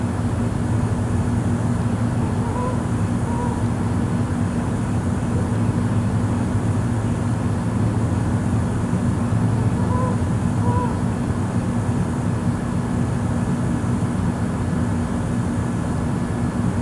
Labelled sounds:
Great Horned Owl (Bubo virginianus)
- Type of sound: nocturnal flight call
- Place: Los Angeles, Los Angeles County, California, United States
- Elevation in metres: 180
- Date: 2020-08-24 00:00